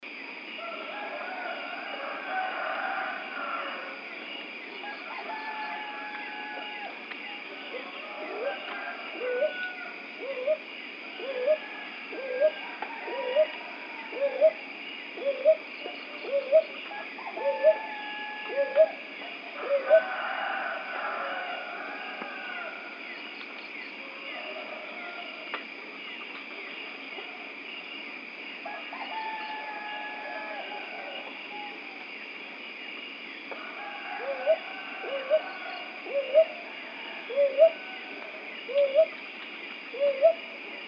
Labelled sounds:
Brown Hawk-Owl (Ninox scutulata)
- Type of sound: song
- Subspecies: borneensis
- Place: Sepilok Forest Edge Resort, Sepilok, Sabah, Borneo, Malaysia
- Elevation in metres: 20
- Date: 2014-04-03 04:26
- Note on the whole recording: Same individual as XC173122. [Same individual as on XC173119?]